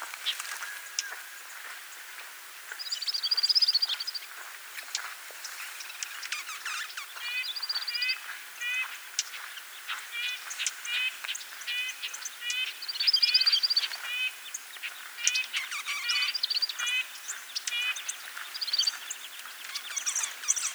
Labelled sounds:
Dark-eyed Junco (Junco hyemalis)